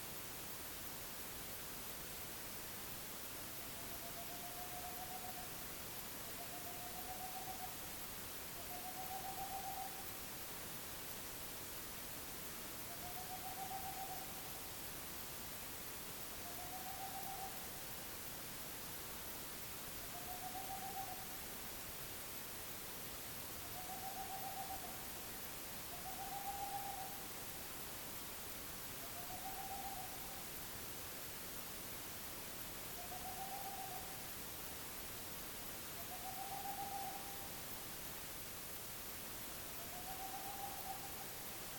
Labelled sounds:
Boreal Owl (Aegolius funereus)